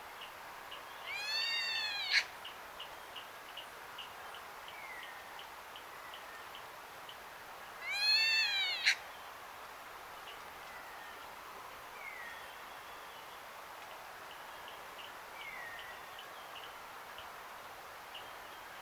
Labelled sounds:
Strong-billed Woodcreeper (Xiphocolaptes promeropirhynchus)